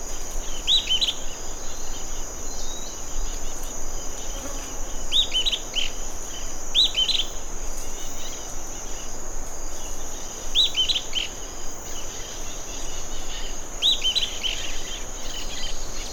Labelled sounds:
Sooty-headed Tyrannulet (Phyllomyias griseiceps)
- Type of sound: song